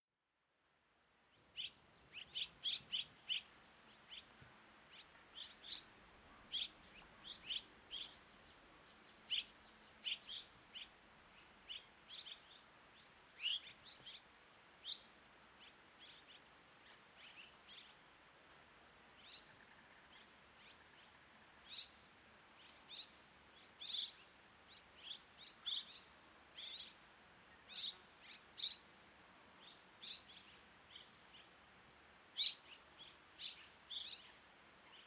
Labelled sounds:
Red-rumped Swallow (Cecropis daurica)
- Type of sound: flight call, song
- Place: Achaia, Western Greece, Peloponnisos Dytiki Ellada ke Ionio, Greece
- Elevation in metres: 10
- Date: 2017-08-03 07:28